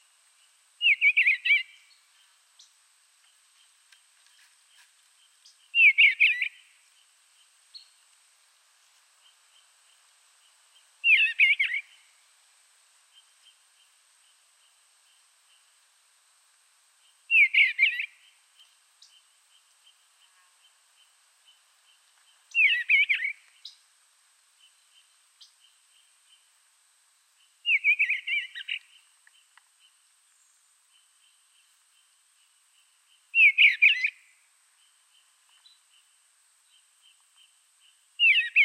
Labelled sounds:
Eastern Bluebird (Sialia sialis)